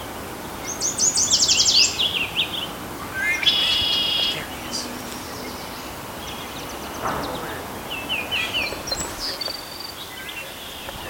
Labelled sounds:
Blue Grosbeak (Passerina caerulea)
- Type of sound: song
- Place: Hawk Rise Sanctuary (near Linden), Union County, New Jersey, United States
- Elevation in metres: 0
- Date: 2020-05-07 07:30